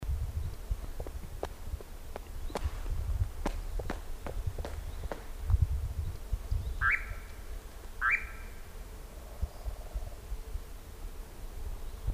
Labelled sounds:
European Nightjar (Caprimulgus europaeus)
- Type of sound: call, flight call, song
- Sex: male
- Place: Knyszyn Forest (near Łukiany), Podlaskie Voivodeship, Poland
- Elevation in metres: 140
- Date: 2014-07-02 21:00
- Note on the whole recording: habitat: temperate coniferous forest on the edge of a fresh clearcutting weather: before a storm behaviour: bird was interested in my presence, circling around me few times in close distance